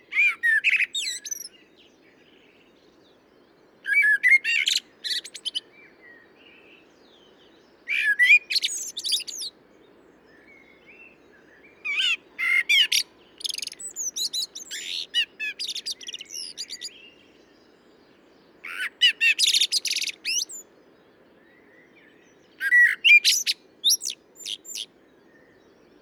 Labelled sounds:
Common Blackbird (Turdus merula)
- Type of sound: song